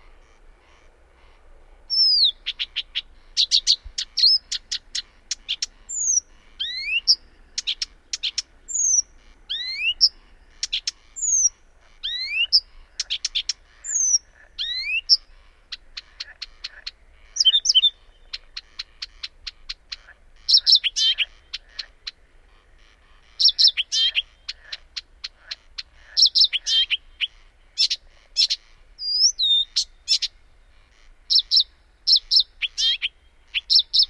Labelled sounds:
Blyth's Reed Warbler (Acrocephalus dumetorum)
- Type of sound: song